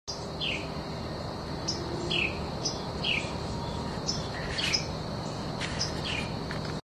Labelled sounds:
Northern Waterthrush (Parkesia noveboracensis)
- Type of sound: call
- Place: Wilcks Lake, Farmville, Prince Edward County, Virginia, United States
- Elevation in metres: 100
- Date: 2015-09-18 09:00